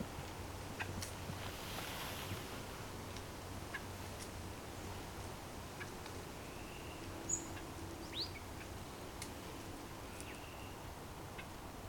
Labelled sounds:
Crested Shriketit (Falcunculus frontatus)
- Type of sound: call
- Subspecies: frontatus
- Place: Cranbourne South, Victoria, Australia
- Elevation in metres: 80
- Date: 2015-07-11 14:30
- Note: The whistler overpowers this cut like other ambient noise but listen for the sound of bark peeling and the soft 'chucks'. the bird was feeding in peely barky trees. (I have photos)